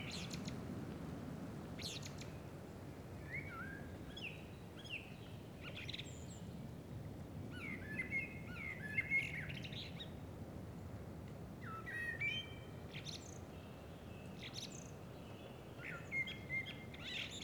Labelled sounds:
Common Blackbird (Turdus merula)
- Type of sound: song